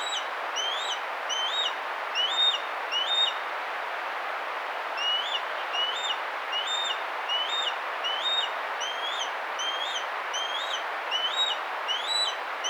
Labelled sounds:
Harris's Hawk (Parabuteo unicinctus)